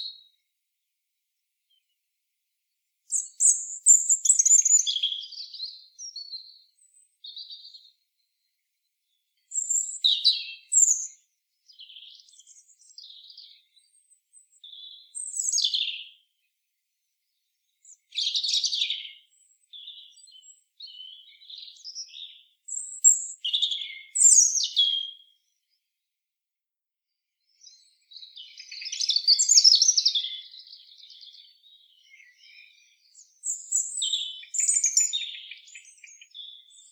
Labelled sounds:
European Robin (Erithacus rubecula)
- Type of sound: song